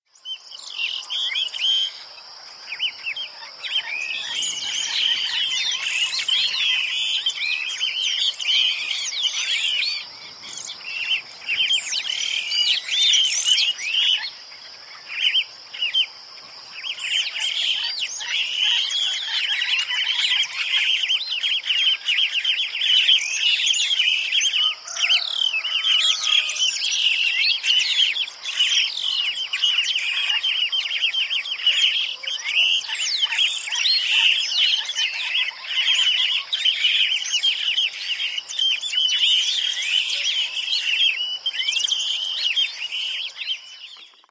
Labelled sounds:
Yellow-rumped Marshbird (Pseudoleistes guirahuro)
- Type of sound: call
- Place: Birigui, Sao Paulo state, Brazil
- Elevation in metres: 390
- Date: 2009-07-17 07:30